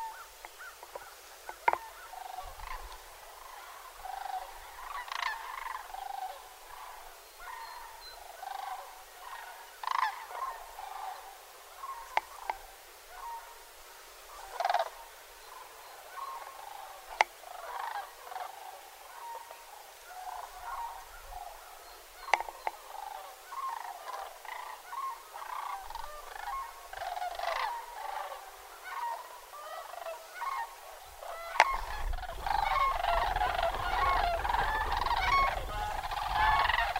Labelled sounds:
Sandhill Crane (Antigone canadensis)
- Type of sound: call